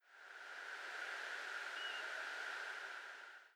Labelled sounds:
European Golden Plover (Pluvialis apricaria)
- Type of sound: flight call
- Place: Tychy Hetmańska (near Tychy), Tychy, śląskie, Poland
- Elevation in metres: 260
- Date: 2019-08-16 22:36